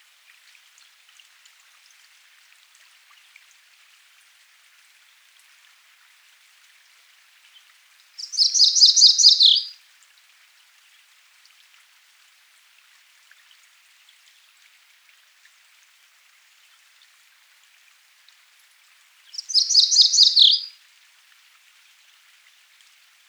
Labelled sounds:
MacGillivray's Warbler (Geothlypis tolmiei)
- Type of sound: song